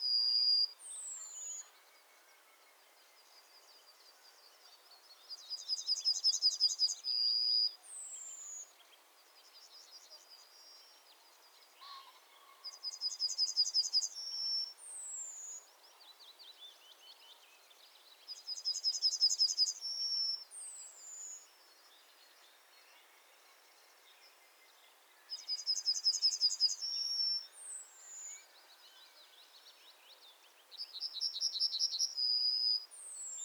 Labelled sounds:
Yellowhammer (Emberiza citrinella)